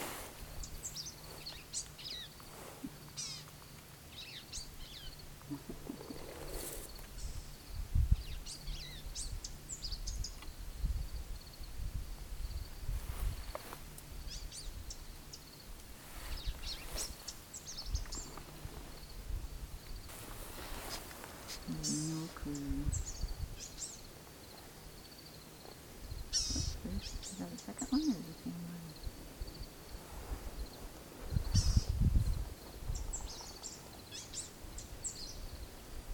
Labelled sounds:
Blue-grey Gnatcatcher (Polioptila caerulea)
- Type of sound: call, song
- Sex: male
- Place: Cottonwood Canyon near Pritchett, Baca County, Colorado, United States
- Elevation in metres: 1500
- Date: 2016-05-14 08:45
- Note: Singing and calling while moving through canopy of small oak trees. Original recording amplified 4x and spliced to remove unwanted background noise, using WavePad Sound Editor